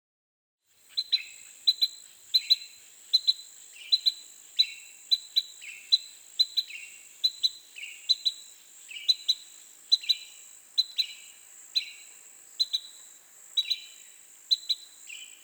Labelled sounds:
Carolina Wren (Thryothorus ludovicianus)
- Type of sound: call
- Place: Tosohatchee Wildlife Management Area, Orange County, Florida, United States
- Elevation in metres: 10
- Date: 2014-03-04 10:24
- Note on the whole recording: pair calling